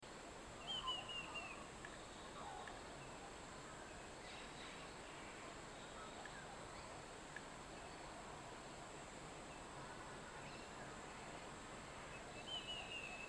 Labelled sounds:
Little Bronze Cuckoo (Chrysococcyx minutillus)
- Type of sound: call
- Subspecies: barnardi
- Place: Mudgeeraba, Queensland, Australia
- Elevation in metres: 10
- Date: 2014-12-24 07:30
- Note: A bird calling twice from forest